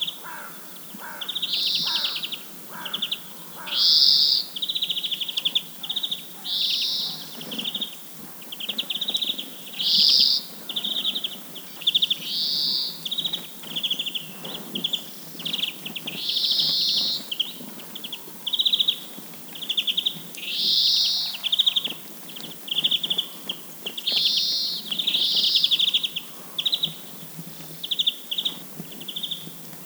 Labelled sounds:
European Greenfinch (Chloris chloris)